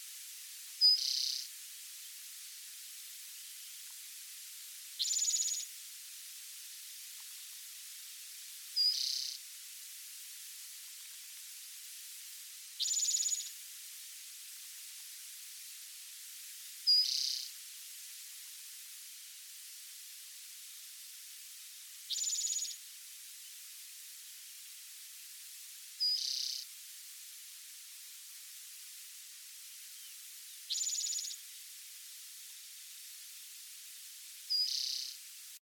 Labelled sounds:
Spotted Towhee (Pipilo maculatus)
- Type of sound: song